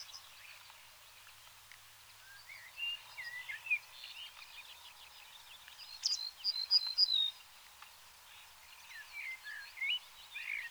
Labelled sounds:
Ortolan Bunting (Emberiza hortulana)
- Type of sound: song